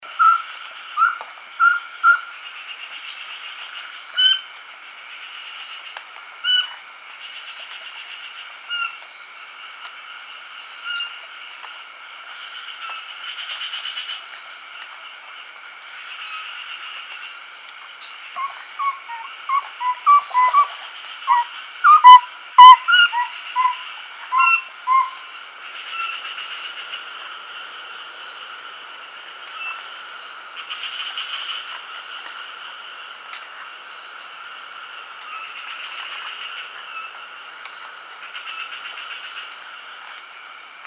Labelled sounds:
Simeulue Scops Owl (Otus umbra)
- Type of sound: song
- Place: Teupah Selatan, Kabupaten Simeulue, Aceh, Indonesia
- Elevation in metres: 60
- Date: 2019-09-03 05:52